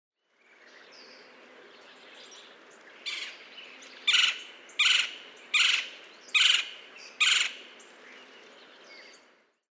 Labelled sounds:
Golden-fronted Woodpecker (Melanerpes aurifrons)
- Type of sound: call
- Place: Rio Grande Village, Big Bend National Park, Brewster Co., Texas, United States
- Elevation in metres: 564
- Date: 2011-06-17 08:19